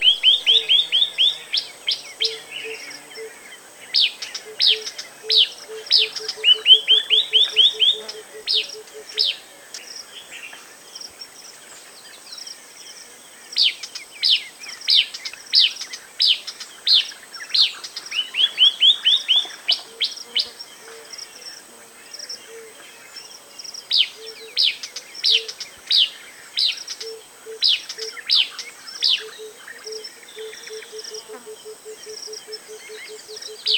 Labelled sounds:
Red-faced Cisticola (Cisticola erythrops)
- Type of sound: song
- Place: Ahlon-Sassanou area, Plateaux, Togo
- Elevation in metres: 440
- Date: 2014-03-22 08:20
- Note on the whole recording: Recorded with Olympus LS-11 and Sennheiser ME67